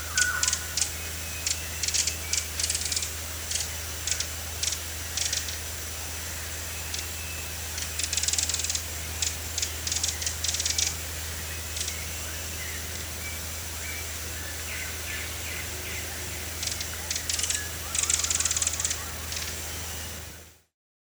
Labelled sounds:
White-shouldered Fairywren (Malurus alboscapulatus)